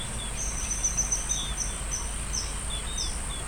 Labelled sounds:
Common Kingfisher (Alcedo atthis)
- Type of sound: call, flight call
- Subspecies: hispidoides
- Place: Numundo, West New Britain Province, Papua New Guinea
- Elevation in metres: 10
- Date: 2015-04-15 11:00
- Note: Seen flying along stream amidst palm plantation